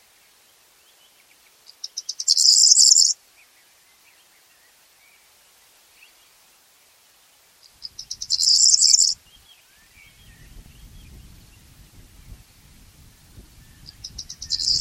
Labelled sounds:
Corn Bunting (Emberiza calandra)
- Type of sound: song